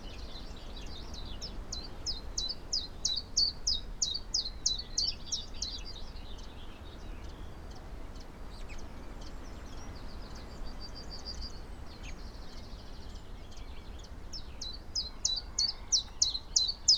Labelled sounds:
Common Chiffchaff (Phylloscopus collybita)